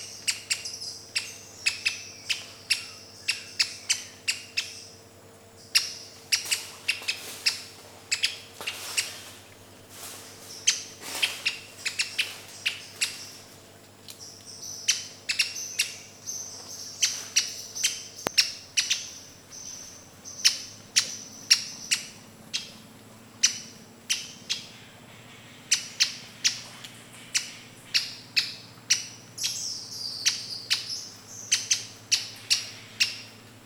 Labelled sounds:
Straight-billed Woodcreeper (Dendroplex picus)
- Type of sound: call